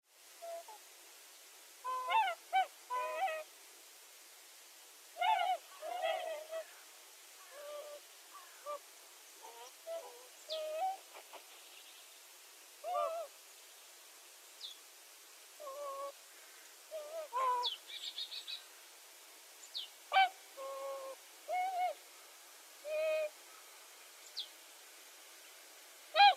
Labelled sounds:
Tundra Swan (Cygnus columbianus)
- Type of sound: flight call
- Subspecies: bewickii
- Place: Metsküla rand, Lääneranna vald, Lääne maakond, Estonia
- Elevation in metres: 0
- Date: 2017-11-22 10:19
- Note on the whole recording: Recorded from webcam Metsküla beach, Lääneranna vald, Lääne maakond, Estonia